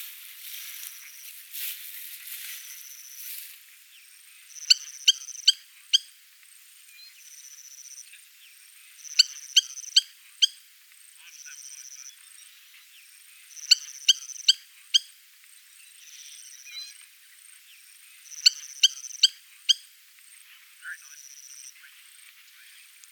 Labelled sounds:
Spur-winged Lapwing (Vanellus spinosus)
- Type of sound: call
- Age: adult
- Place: East Shewa, Oromia, Ethiopia
- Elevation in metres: 1600
- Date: 2019-11-07 11:00
- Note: Calls from single individual in group of three, with several calls and the final call as the trio flew away. All standing a few meters from the lake shore in area of scattered grass and sandy soil